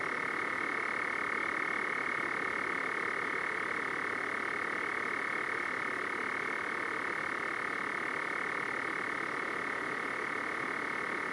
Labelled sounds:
Long-tailed Nightjar (Caprimulgus climacurus)
- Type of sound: song